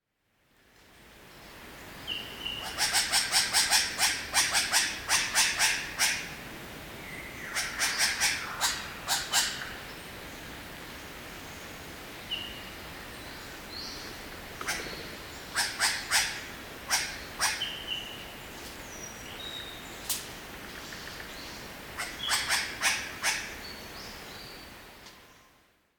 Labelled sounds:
Eastern Whipbird (Psophodes olivaceus)
- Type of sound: call
- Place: Border Ranges National Park (near Border Ranges), New South Wales, Australia
- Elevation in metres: 800
- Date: 2013-07-16 11:00
- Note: Harsh, grating notes as bird moves through undergrowth